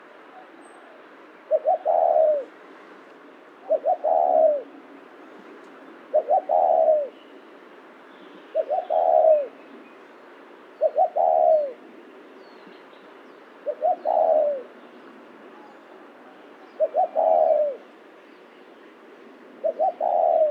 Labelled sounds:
Spotted Dove (Spilopelia chinensis)
- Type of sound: song
- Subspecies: chinensis
- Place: Pak Sha O, Sai Kung District, New Territories, Hong Kong, China
- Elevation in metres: 70
- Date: 2013-01-05 08:30
- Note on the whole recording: Evergreen broadleaf secondary woodland edge. Normalised, 8dB NR, 6dB LP 1.5kHz, 12dB HP 300Hz